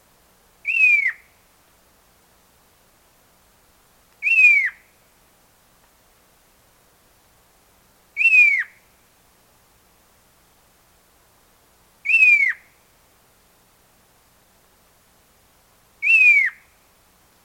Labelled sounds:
Ocellated Tapaculo (Acropternis orthonyx)